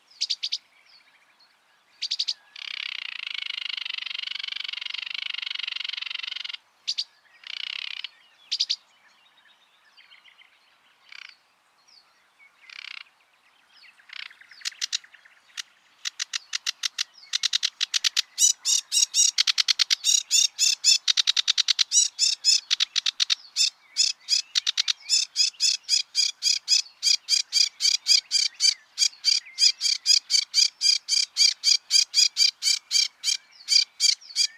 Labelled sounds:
Sedge Warbler (Acrocephalus schoenobaenus)
- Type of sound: song
- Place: Bernissart, Hainaut, Wallonie, Belgium
- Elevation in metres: 20
- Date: 2017-04-25 08:00